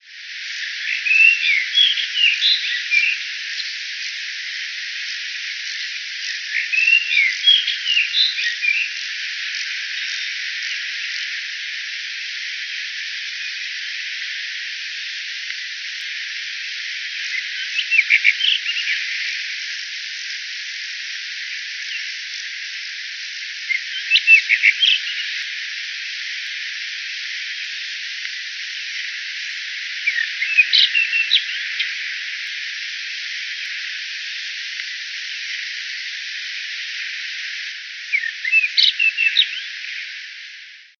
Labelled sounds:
Common Rock Thrush (Monticola saxatilis)
- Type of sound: song
- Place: Frontera del Portalet, Huesca, Aragon, France
- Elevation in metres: 2200
- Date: 2013-08-05 10:00
- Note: Recorded bird not observed (too far) but observation of several Monticola on the site